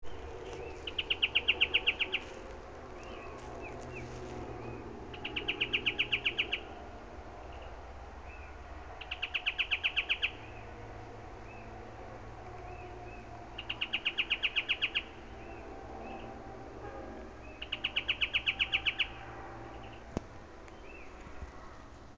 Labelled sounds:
Ochre-flanked Tapaculo (Eugralla paradoxa)
- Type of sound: song
- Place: Valdivia, Valdivia Province, Los Ríos Region, Chile
- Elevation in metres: 40
- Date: 2014-01-31 19:21